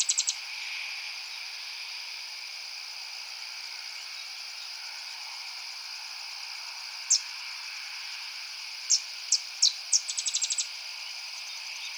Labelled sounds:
Sedge Wren (Cistothorus stellaris)
- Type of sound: song